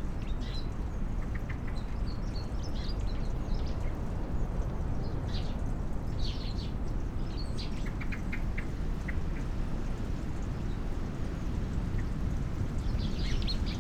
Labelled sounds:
Eurasian Tree Sparrow (Passer montanus)